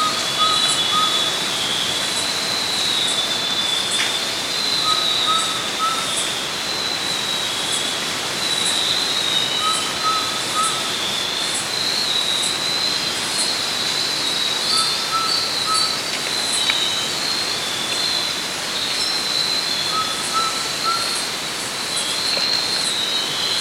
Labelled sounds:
Subtropical Pygmy Owl (Glaucidium parkeri)
- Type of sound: song